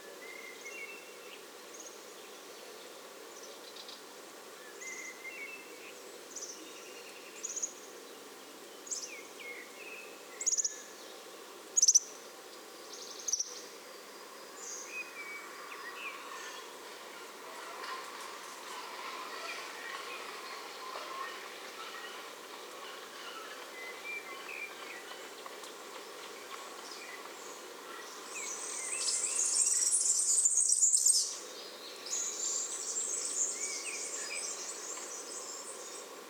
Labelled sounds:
European Serin (Serinus serinus)
- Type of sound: flight call, song
- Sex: male
- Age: adult
- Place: Montpellier, Hérault, Languedoc-Roussillon, France
- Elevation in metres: 50
- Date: 2020-04-26 07:05